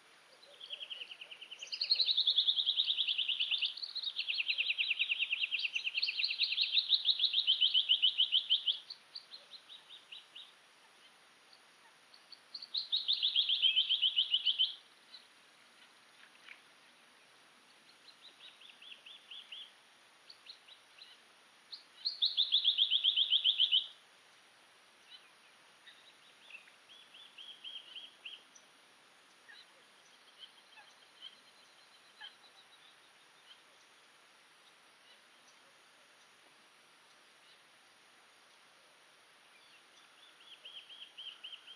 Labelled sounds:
Western Rock Nuthatch (Sitta neumayer)